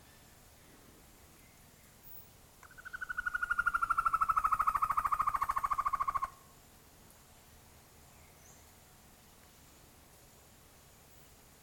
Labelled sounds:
Masked Antpitta (Hylopezus auricularis)
- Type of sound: song
- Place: Puerto Hamburgo, Riberalta, Beni, Bolivia
- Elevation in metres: 155
- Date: 2011-09-14 16:51
- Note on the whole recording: Individual #2. After playback. Distance to mic. 6m, seen